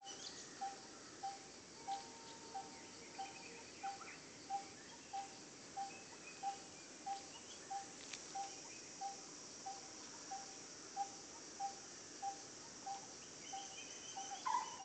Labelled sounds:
Coppersmith Barbet (Psilopogon haemacephalus)
- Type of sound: call
- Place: Mumbai, Mumbai Suburban, Maharashtra, India
- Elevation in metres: 50
- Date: 2016-03-20 18:30